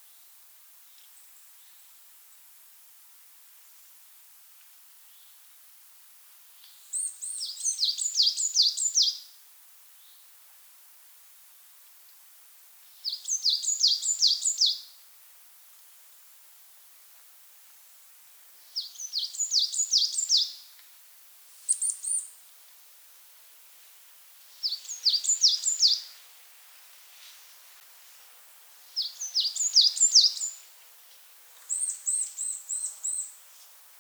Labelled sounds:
Coal Tit (Periparus ater)